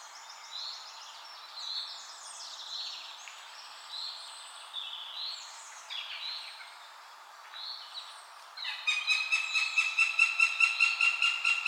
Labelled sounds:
Northern Goshawk (Accipiter gentilis)
- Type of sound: call